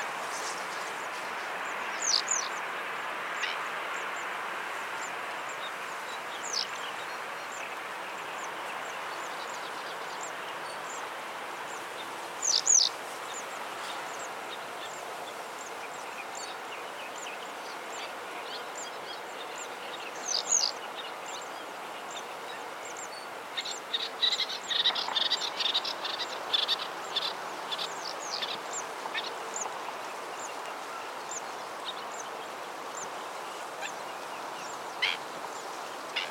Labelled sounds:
Western Yellow Wagtail (Motacilla flava)
- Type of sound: song